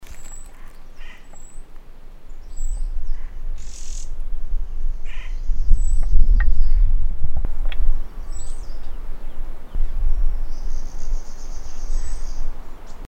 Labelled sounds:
Rufous-vented Yuhina (Yuhina occipitalis)
- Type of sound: call
- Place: Eaglenest Wildlife Sanctuary, Arunachal Pradesh, India
- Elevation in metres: 2600
- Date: 2011-04-22 11:00